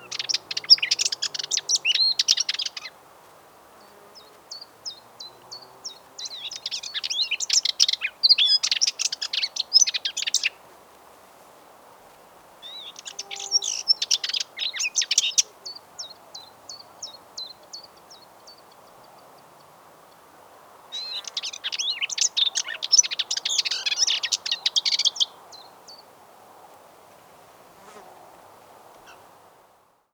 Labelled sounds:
Eastern Subalpine Warbler (Curruca cantillans)
- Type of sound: song